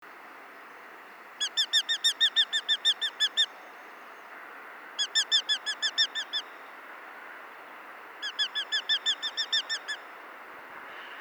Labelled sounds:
Eurasian Hobby (Falco subbuteo)
- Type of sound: call
- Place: Val-Maravel, Drome, Rhone-Alpes, France
- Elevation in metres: 850
- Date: 2013-07-04 19:00